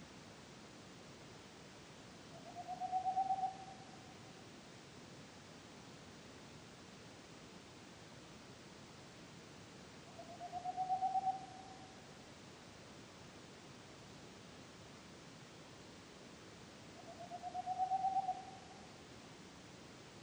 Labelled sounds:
Boreal Owl (Aegolius funereus)
- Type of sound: song